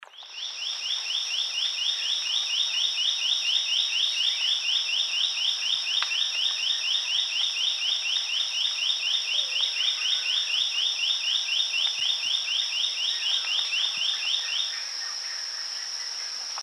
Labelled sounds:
Scrub Greenlet (Hylophilus flavipes)
- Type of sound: song
- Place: Finca La Pradera, Parroquia Remolinos, Municipio Puerto Lopez, Meta, Colombia
- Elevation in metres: 400
- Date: 2000-04-19